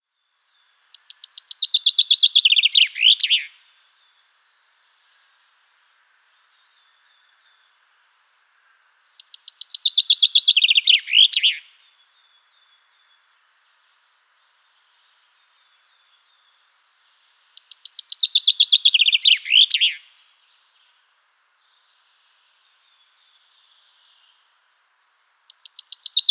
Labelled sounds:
Common Chaffinch (Fringilla coelebs)
- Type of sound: song
- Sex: male
- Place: Levanger, Levanger, Nord-Trøndelag, Norway
- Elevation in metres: 20
- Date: 2016-04-06 06:30